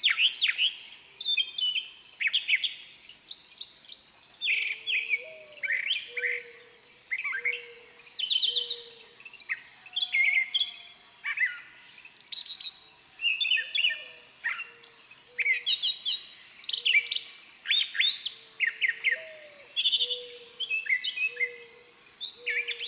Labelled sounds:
Brown Thrasher (Toxostoma rufum)
- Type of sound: song